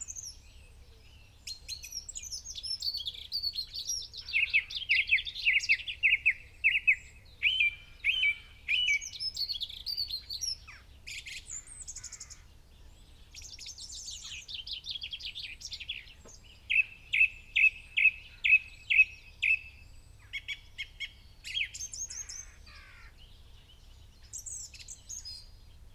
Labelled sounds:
Song Thrush (Turdus philomelos)
- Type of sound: song